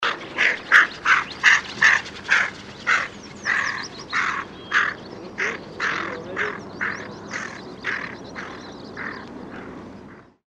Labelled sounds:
Greater Scaup (Aythya marila)
- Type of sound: flight call
- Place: Road Nome to Safety Sound, Nome, Alaska, United States
- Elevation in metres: 10
- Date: 2016-06-01 14:00